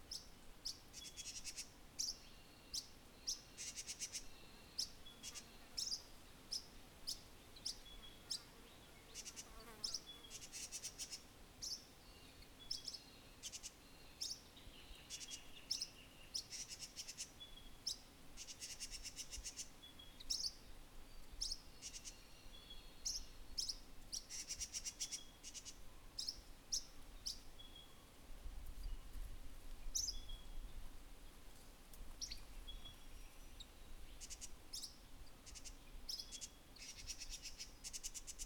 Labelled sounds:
Rockwarbler (Origma solitaria)
- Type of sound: call